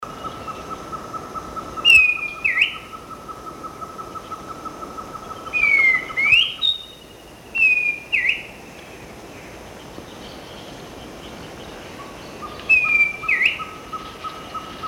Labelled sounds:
Varzea Schiffornis (Schiffornis major)
- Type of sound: song
- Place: Cristalino Jungle Lodge, MT, Brazil
- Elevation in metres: 260
- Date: 2000-09-16 16:08
- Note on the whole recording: Fazenda Cristalino - in thick vegetation beside road